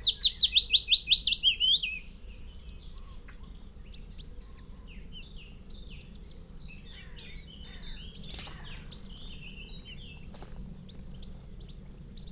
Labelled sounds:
Willow Warbler (Phylloscopus trochilus)
- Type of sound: song